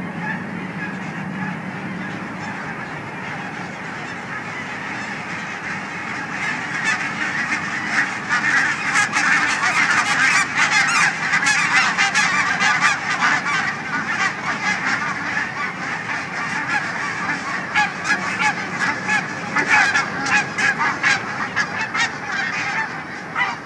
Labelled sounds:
Barnacle Goose (Branta leucopsis)
- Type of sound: flight call